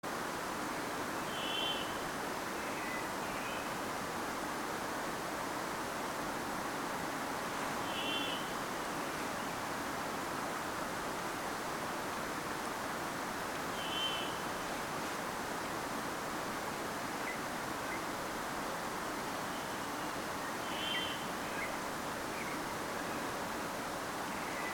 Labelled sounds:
Brambling (Fringilla montifringilla)
- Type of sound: song
- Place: Momskiy Natsional'nyy Ulus, Sakha Republic, Russian Federation
- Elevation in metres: 750
- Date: 2021-06-23 07:00